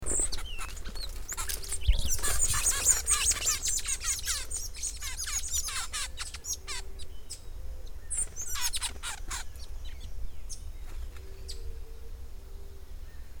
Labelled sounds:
Ruby-crowned Tanager (Tachyphonus coronatus)
- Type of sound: song
- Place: Forestal Belga (Cruce Caballero), San Pedro, Misiones, Argentina
- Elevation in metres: 420
- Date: 2019-10-13 10:00
- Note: BLL522-24 "AVES ARGENTINAS/AOP Inventario Fauna"